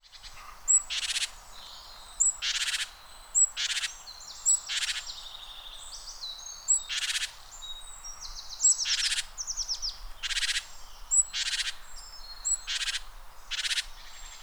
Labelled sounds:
Great Tit (Parus major)
- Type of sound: alarm call
- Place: Northaw, Herts, United Kingdom
- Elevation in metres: 120
- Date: 2024-03-16 09:50